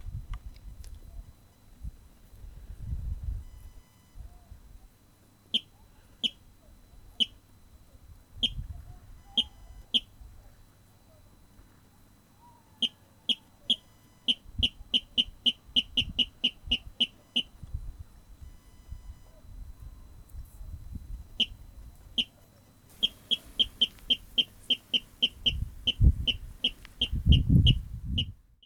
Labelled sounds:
Water Rail (Rallus aquaticus)
- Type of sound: call